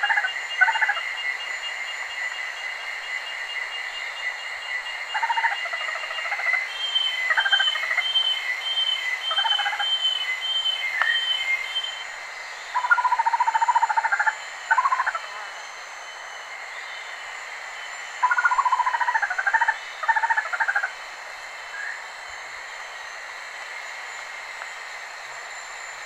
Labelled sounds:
White-tailed Trogon (Trogon chionurus)
- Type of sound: call